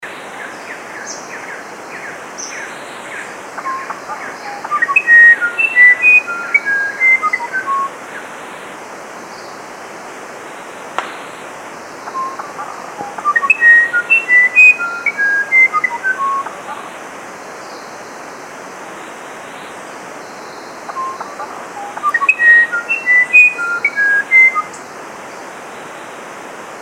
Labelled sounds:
Musician Wren (Cyphorhinus arada)
- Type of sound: song
- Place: Sucumbíos: Chandiquia, Sinangué, Lumbaqui, Gonzalo Pizarro, Ecuador
- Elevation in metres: 925
- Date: 1993-09-16